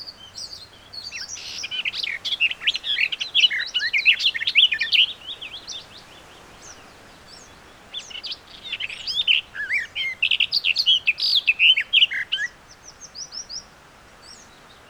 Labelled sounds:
Garden Warbler (Sylvia borin)